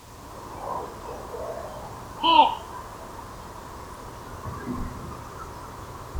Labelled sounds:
Eurasian Bittern (Botaurus stellaris)
- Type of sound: call, flight call, nocturnal flight call
- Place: Włodawa (near Wlodawa), włodawski, lubelskie, Poland
- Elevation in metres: 170
- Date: 2019-03-18 00:00